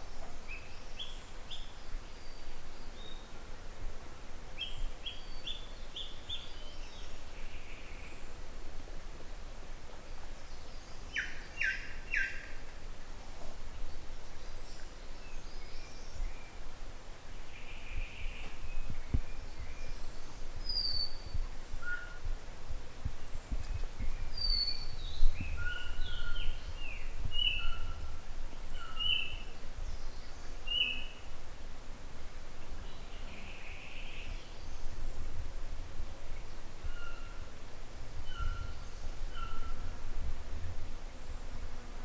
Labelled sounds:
MacGregor's Bowerbird (Amblyornis macgregoriae)
- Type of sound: song